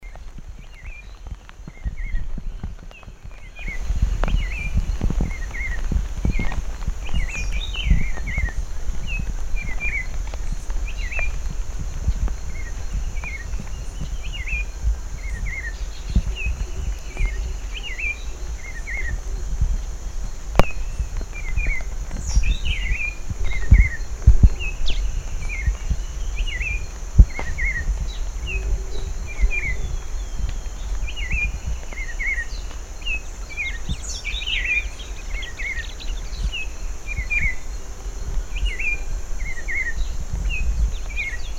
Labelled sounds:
Buff-throated Saltator (Saltator maximus)